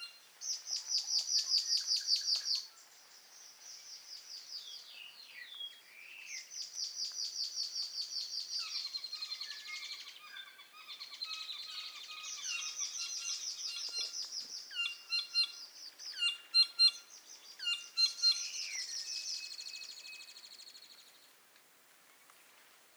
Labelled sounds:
Whitehead (Mohoua albicilla)